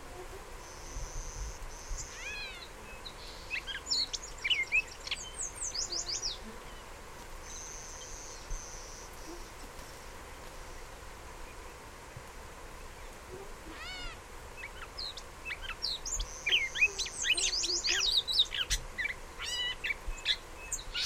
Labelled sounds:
Grey Catbird (Dumetella carolinensis)
- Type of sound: song